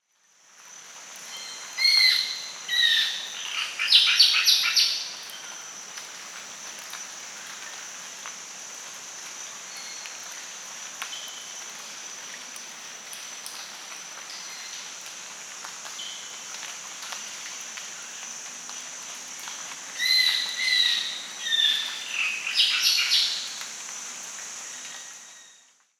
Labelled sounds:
Bridled Honeyeater (Bolemoreus frenatus)
- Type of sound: call, song
- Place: Marrdja Boardwalk, Daintree National Park, Queensland, Australia
- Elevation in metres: 20
- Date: 2017-01-16 17:00
- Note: Harsh calls and a scratchy song phrases from a bird feeding in mangroves. These vocalizations of this lowland population seem different from what I've heard of other birds in the highlands